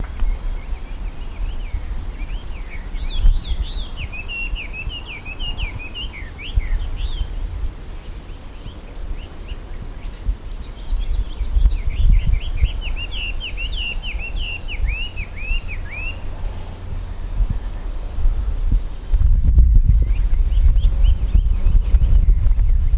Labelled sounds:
Taiwan Hwamei (Garrulax taewanus)
- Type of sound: song
- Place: Chishang Township, Taitung County, Taiwan
- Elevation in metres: 320
- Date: 2023-06-23 15:01